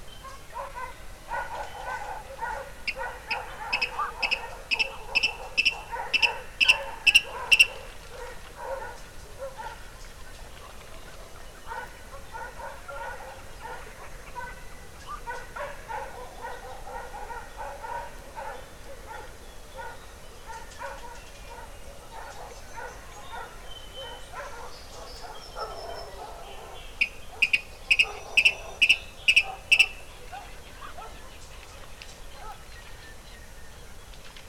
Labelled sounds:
Virginia Rail (Rallus limicola)
- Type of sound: song